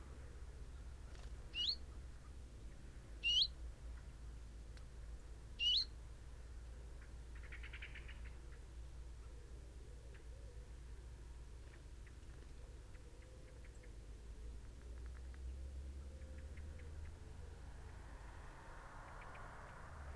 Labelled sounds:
Willow Warbler (Phylloscopus trochilus)
- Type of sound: call
- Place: Ryedale District (near Helperthorpe), North Yorkshire, England, United Kingdom
- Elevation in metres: 80
- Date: 2015-08-20 06:40
- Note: Willow warbler call ... not filtered ... parabolic